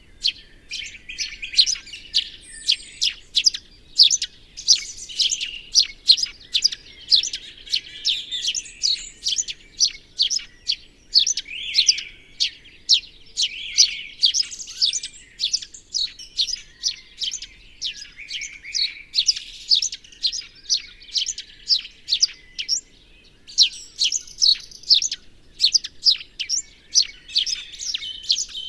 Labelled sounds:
Eurasian Tree Sparrow (Passer montanus)
- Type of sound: call
- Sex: male
- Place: Ryedale District (near Helperthorpe), North Yorkshire, England, United Kingdom
- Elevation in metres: 80
- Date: 2014-04-20 05:27